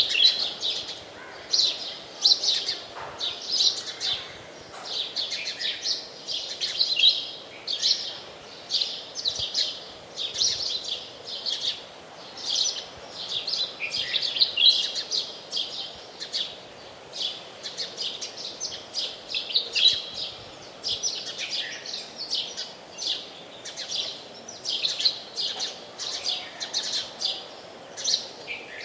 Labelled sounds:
House Sparrow (Passer domesticus)
- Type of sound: call